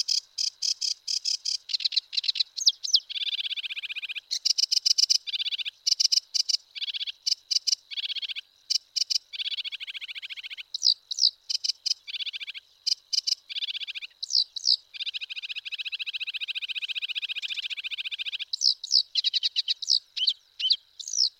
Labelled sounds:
Sedge Warbler (Acrocephalus schoenobaenus)
- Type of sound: song